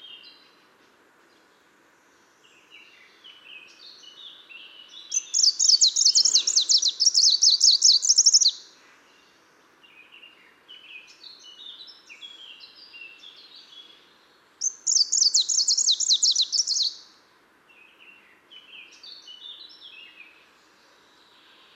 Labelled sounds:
Greenish Warbler (Phylloscopus trochiloides)
- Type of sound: song